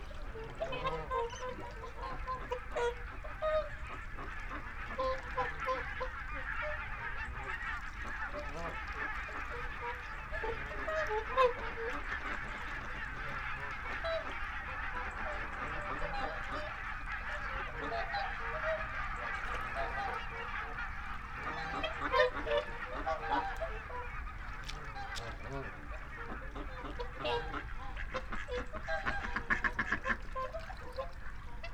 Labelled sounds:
Whooper Swan (Cygnus cygnus)